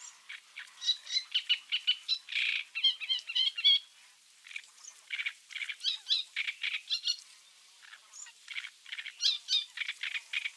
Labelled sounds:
Great Reed Warbler (Acrocephalus arundinaceus)
- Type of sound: song